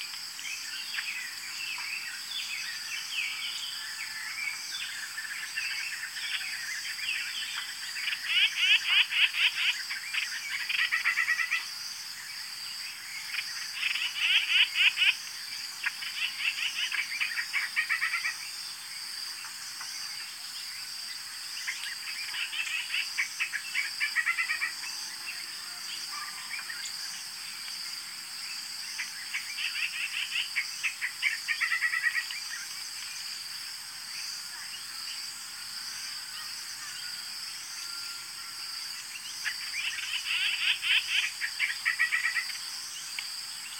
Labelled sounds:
Grey-olive Greenbul (Phyllastrephus cerviniventris)
- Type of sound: song